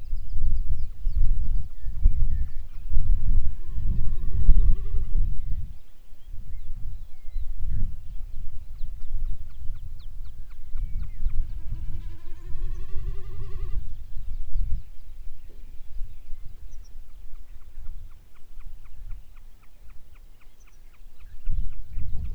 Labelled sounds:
Common Snipe (Gallinago gallinago)